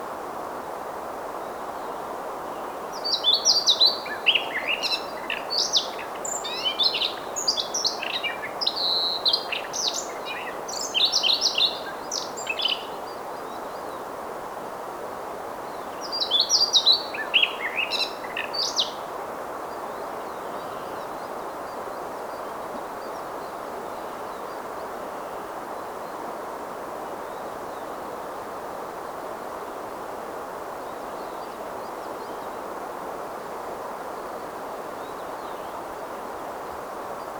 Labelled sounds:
Siberian Rubythroat (Calliope calliope)
- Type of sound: song